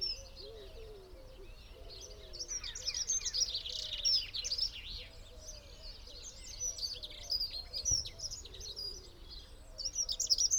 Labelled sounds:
Dunnock (Prunella modularis)
- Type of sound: song